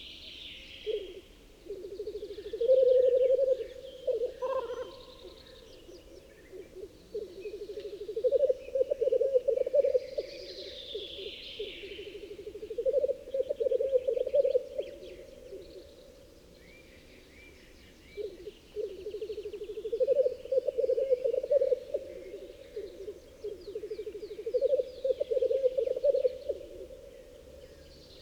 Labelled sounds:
Black Grouse (Lyrurus tetrix)
- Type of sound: display